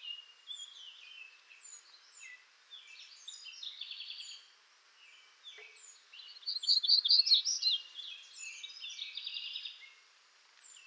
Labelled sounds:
Black-throated Grey Warbler (Setophaga nigrescens)
- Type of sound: song